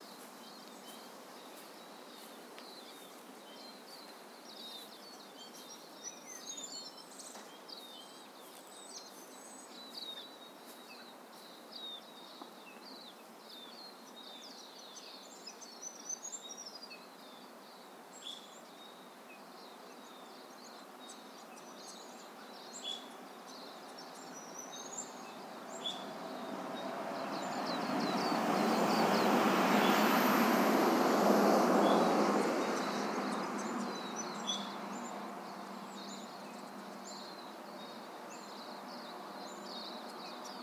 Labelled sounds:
Silvereye (Zosterops lateralis)
- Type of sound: call, flight call
- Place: Stieglitz, Break O'Day Council, Tasmania, Australia
- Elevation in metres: 30
- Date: 2023-04-22 07:30
- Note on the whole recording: Large flocks flying over